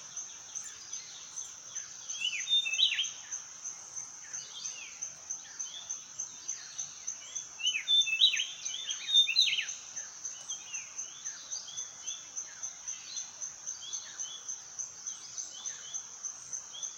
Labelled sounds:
Rufous-breasted Wren (Pheugopedius rutilus)
- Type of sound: song